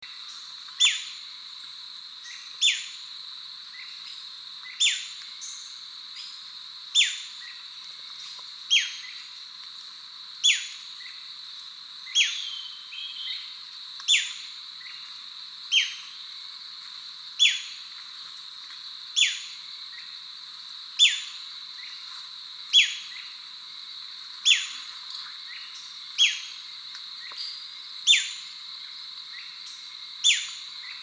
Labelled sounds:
Russet-winged Spadebill (Platyrinchus leucoryphus)
- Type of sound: call
- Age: adult
- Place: Santa Teresa, Espirito Santo, Brazil
- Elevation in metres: 650
- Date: 2019-09-24 16:30